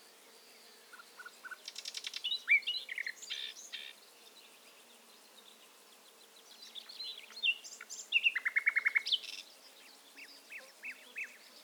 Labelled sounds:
Common Nightingale (Luscinia megarhynchos)
- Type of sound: song